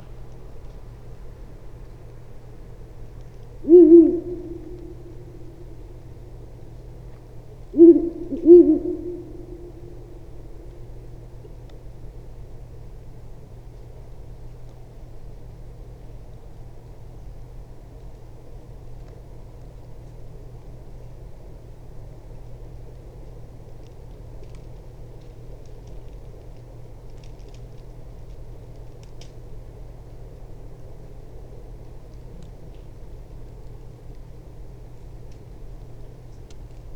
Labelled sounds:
Ural Owl (Strix uralensis)
- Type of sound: song